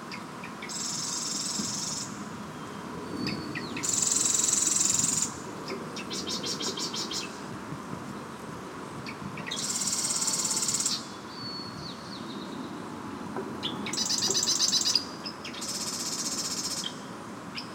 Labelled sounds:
Marsh Wren (Cistothorus palustris)